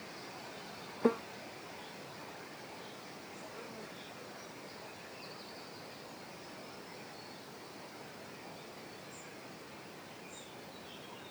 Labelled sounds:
Spotted Flycatcher (Muscicapa striata)
- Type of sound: call